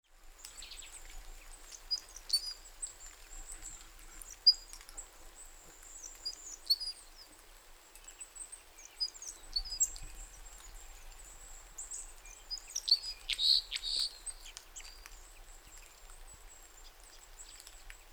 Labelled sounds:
Red Crossbill (Loxia curvirostra)
- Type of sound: song
- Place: Gmina Lipowiec Kościelny, mławski, mazowieckie, Poland
- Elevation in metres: 170
- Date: 2017-03-20 11:00